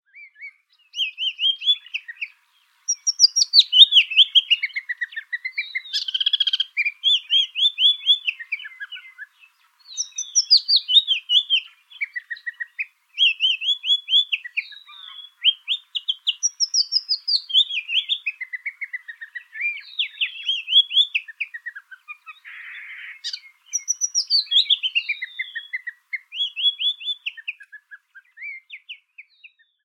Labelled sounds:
Chestnut-vented Warbler (Curruca subcoerulea)
- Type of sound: song
- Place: City of Matlosana, Southern DC, North West, South Africa
- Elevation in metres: 1500
- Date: 2020-10-03 07:30